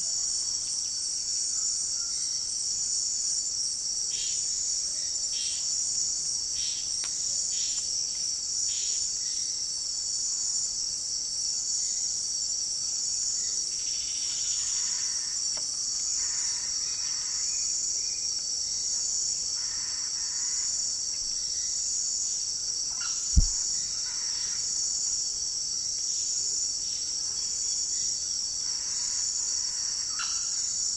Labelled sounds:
Southern Mealy Amazon (Amazona farinosa)